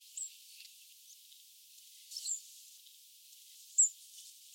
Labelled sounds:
Olive-backed Pipit (Anthus hodgsoni)
- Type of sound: flight call
- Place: Bloemendaal, Bloemendaal, North Holland, Netherlands
- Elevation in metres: 10
- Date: 2013-10-14 10:00